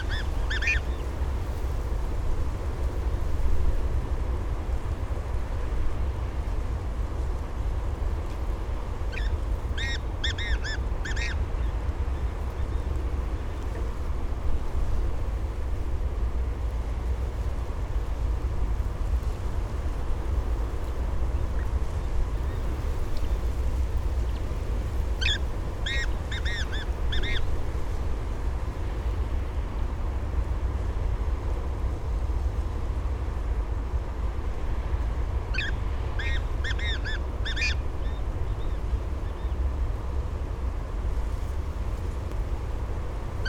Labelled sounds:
Black Francolin (Francolinus francolinus)
- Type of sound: song